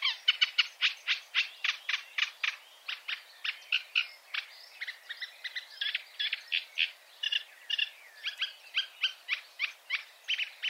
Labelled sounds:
Eurasian Reed Warbler (Acrocephalus scirpaceus)
- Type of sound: song